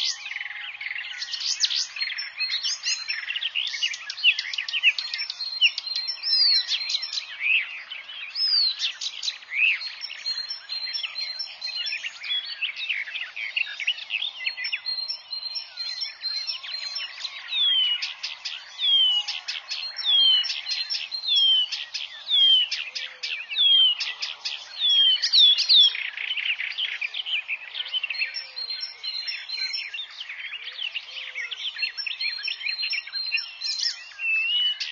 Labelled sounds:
Blyth's Reed Warbler (Acrocephalus dumetorum)